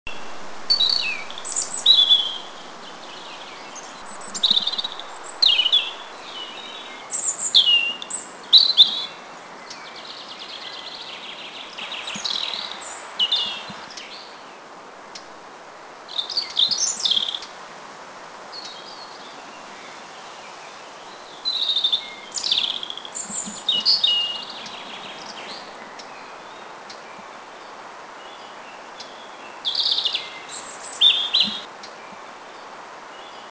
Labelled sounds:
European Robin (Erithacus rubecula)
- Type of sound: call, song
- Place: Viersel, Antwerp, Flanders, Belgium
- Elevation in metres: 10
- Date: 2010-05-15 08:00